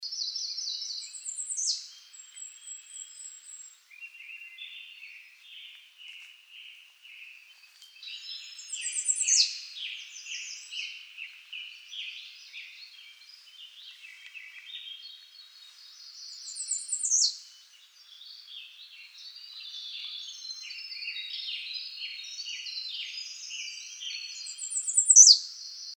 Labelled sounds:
American Redstart (Setophaga ruticilla)
- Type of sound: song
- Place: Beatton Provincial Park, British Columbia, Canada
- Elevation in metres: 700
- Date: 2014-06-18 05:26
- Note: song of one-year-old male